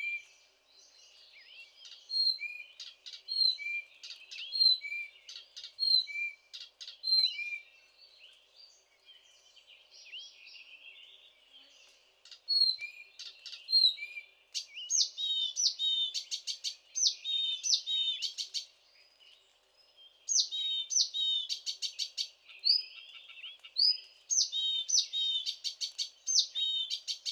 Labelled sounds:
Blyth's Reed Warbler (Acrocephalus dumetorum)
- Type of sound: song